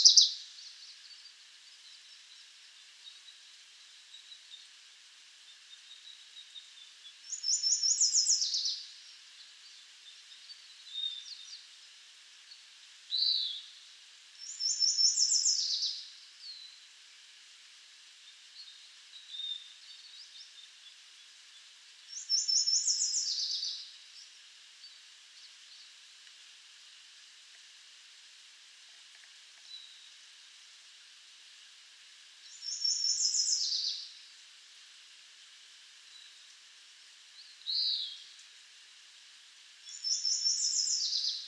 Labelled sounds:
American Yellow Warbler (Setophaga aestiva)
- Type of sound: song